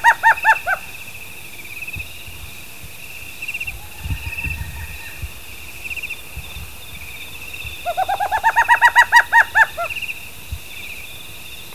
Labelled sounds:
Koepcke's Screech Owl (Megascops koepckeae)
- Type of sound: song